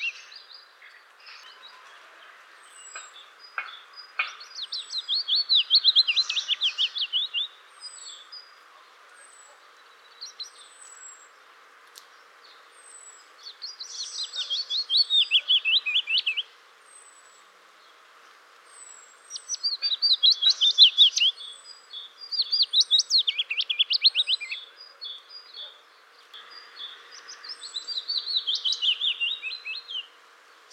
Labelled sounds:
Willow Warbler (Phylloscopus trochilus)
- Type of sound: song